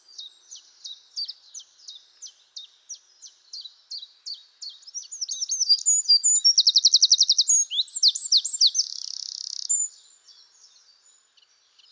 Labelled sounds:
Eurasian Wren (Troglodytes troglodytes)